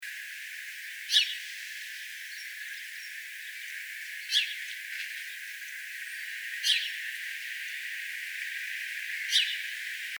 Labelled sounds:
House Sparrow (Passer domesticus)
- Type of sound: song
- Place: Formosa, Formosa, Goiás, Brazil
- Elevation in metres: 900
- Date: 2014-10-20 17:14